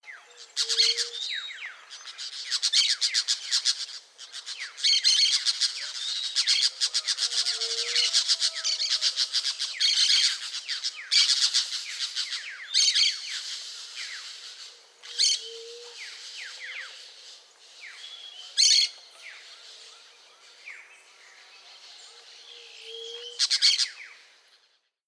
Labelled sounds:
Orange-chinned Parakeet (Brotogeris jugularis)
- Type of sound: call
- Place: Mana Dulce, Cundinamarca, Colombia
- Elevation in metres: 380
- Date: 2018-07-23 16:30